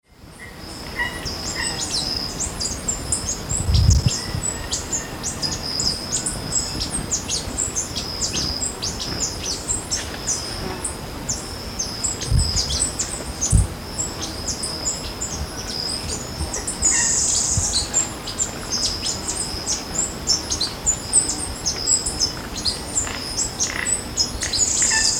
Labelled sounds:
Plushcap (Catamblyrhynchus diadema)
- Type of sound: song
- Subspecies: diadema
- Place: Carchi: Chilma, Ecuador
- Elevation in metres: 2245
- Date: 2002-02-11 10:20